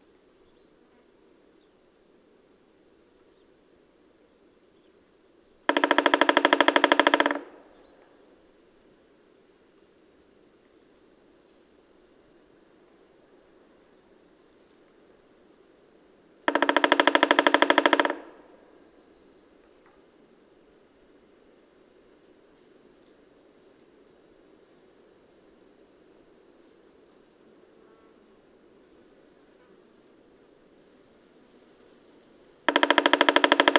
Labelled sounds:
Eurasian Three-toed Woodpecker (Picoides tridactylus)
- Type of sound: drumming